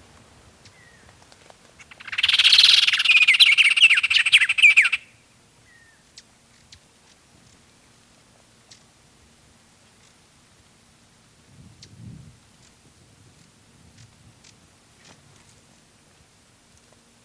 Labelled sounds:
White-rumped Tanager (Cypsnagra hirundinacea)
- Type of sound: duet